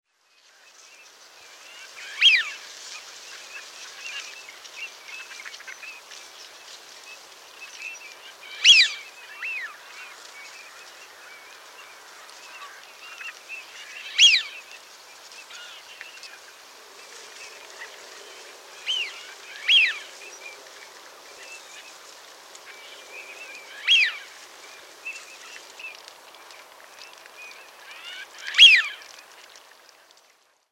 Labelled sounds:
Eurasian Wigeon (Mareca penelope)
- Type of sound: song
- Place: Buckenham, United Kingdom
- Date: 2002-01-18